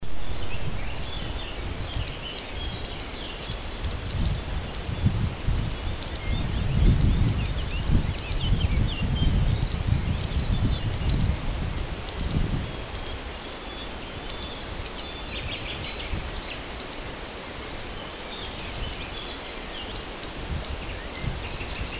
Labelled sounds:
Grey Wagtail (Motacilla cinerea)
- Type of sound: call, song
- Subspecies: cinerea
- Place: Chateau de Camon, Camon, France
- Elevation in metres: 300
- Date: 2011-05-10
- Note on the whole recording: A mated pair that nest in the tower at Camon, aggresive calls directed at a cat